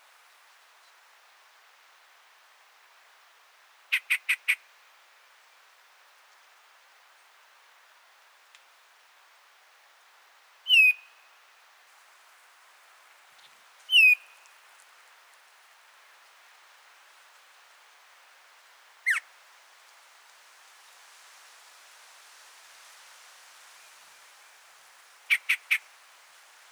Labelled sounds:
Yellow-breasted Chat (Icteria virens)
- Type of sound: song